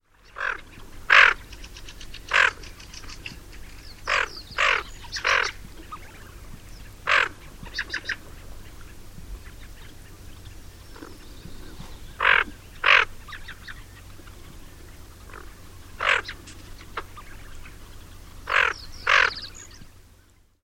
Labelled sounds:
Tufted Duck (Aythya fuligula)
- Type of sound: song
- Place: Vadso, Vadsø, Finnmark, Norway
- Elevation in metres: 30
- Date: 2018-06-09 07:00